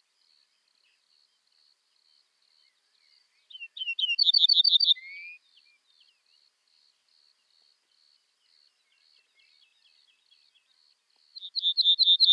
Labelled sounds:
Ortolan Bunting (Emberiza hortulana)
- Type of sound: song